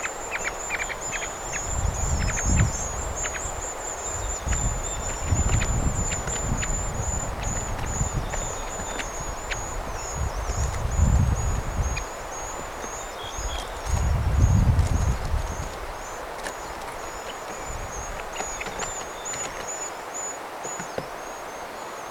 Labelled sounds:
Siberian Nuthatch (Sitta arctica)